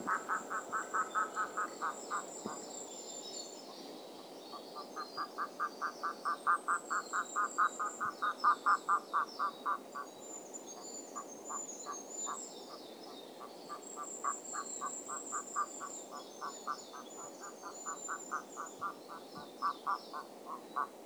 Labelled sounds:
Red-throated Loon (Gavia stellata)
- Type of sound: flight call
- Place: Bäcksjön, Umeå, Västerbottens län, Sweden
- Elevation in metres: 70
- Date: 2017-05-11 09:00